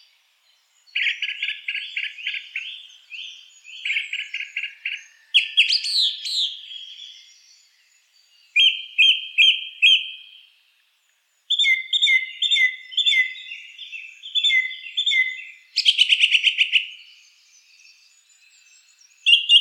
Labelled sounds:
Song Thrush (Turdus philomelos)
- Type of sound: song